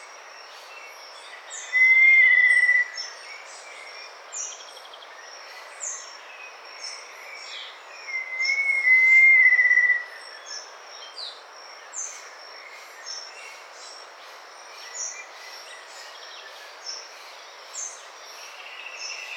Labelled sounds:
Little Tinamou (Crypturellus soui)
- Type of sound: song